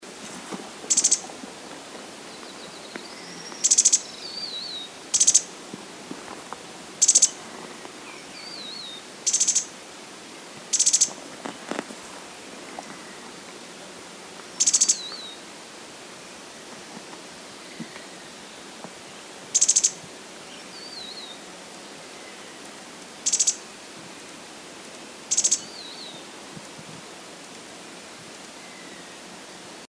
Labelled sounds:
Sharp-tailed Streamcreeper (Lochmias nematura)
- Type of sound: alarm call
- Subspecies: obscuratus
- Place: Cochabamba: near Mirador de Carahuasi 1, Bolivia
- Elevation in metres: 2930
- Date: 2023-01-27 06:21